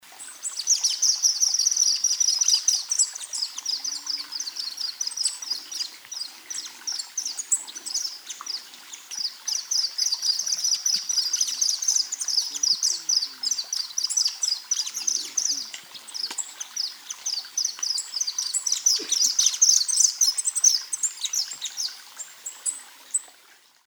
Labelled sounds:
Chestnut-bellied Flowerpiercer (Diglossa gloriosissima)
- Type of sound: song
- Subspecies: gloriosissima
- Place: Montezuma Peak Road, Pueblo Rico, Risaralda, W Andes - Tatama National Park, Colombia
- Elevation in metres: 2480
- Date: 2012-04-22 07:52
- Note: High altitude montane forest.Pair, after playback